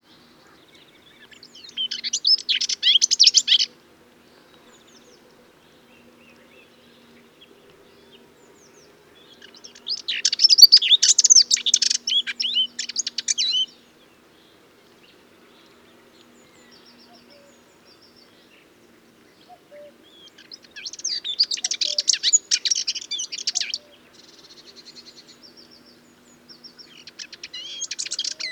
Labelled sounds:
Eastern Subalpine Warbler (Curruca cantillans)
- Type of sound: alarm call, song
- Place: PN de Monfrague, Extremadura, Spain
- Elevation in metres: 280
- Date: 2013-04-03 12:15